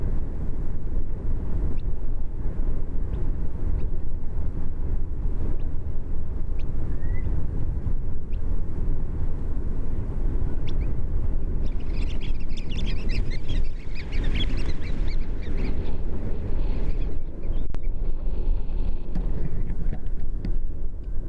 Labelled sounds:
Sanderling (Calidris alba)
- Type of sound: call, flight call
- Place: Oostvoorne, Voorne aan Zee, Zuid-Holland, Netherlands
- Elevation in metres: 10
- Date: 2024-01-13 10:30